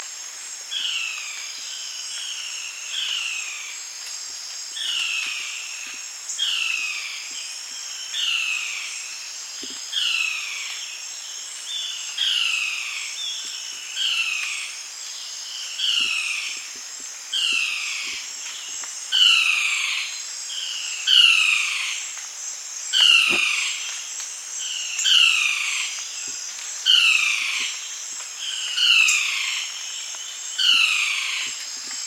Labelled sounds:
Olive-backed Foliage-gleaner (Automolus infuscatus)
- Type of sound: call
- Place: Kourou, piste de la Montagne Plomb, French Guiana
- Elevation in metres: 10
- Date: 2018-10-14 10:00